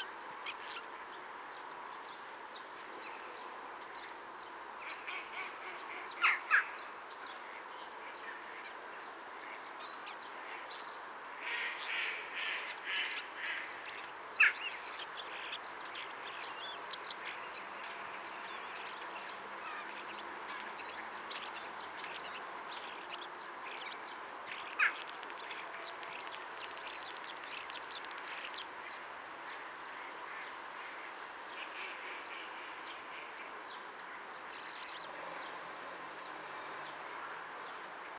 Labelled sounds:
Common Starling (Sturnus vulgaris)
- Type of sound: song